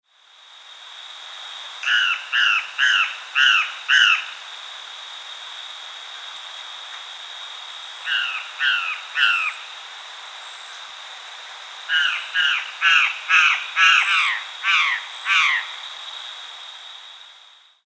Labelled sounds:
Curl-crested Jay (Cyanocorax cristatellus)
- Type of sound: song
- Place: Yaguarete Forest, San Pedro, Paraguay
- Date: 2000-08-08